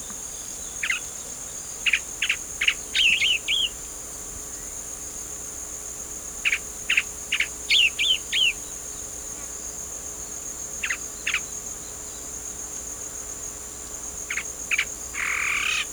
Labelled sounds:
Chalk-browed Mockingbird (Mimus saturninus)
- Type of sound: song
- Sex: male
- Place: Jaguaruna, Santa Catarina, Brazil
- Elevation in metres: 10
- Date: 2016-03-19 14:00